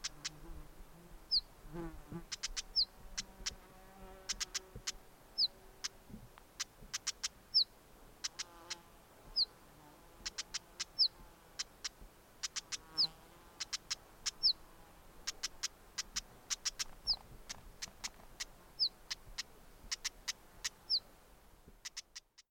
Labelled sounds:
Siberian Stonechat (Saxicola maurus)